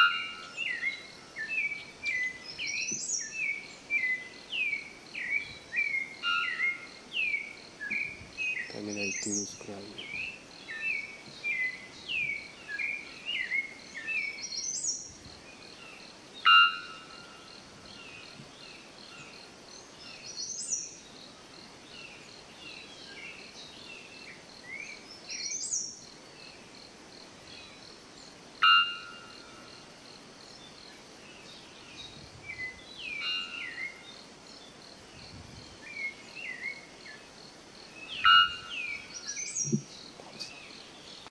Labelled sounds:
Clay-colored Thrush (Turdus grayi)
- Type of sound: song